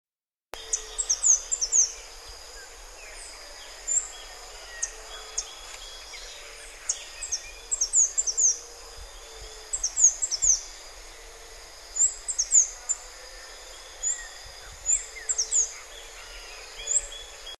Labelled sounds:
Chestnut-vented Conebill (Conirostrum speciosum)
- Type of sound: call
- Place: PROCOSARA, PN San Rafael, Paraguay
- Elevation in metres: 300
- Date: 2007-03-23 10:00
- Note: 'single bird not in mixed flock.score for typical song, high pitched!'